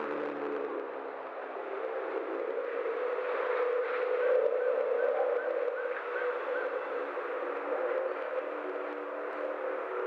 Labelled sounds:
Ferruginous Pygmy Owl (Glaucidium brasilianum)
- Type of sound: song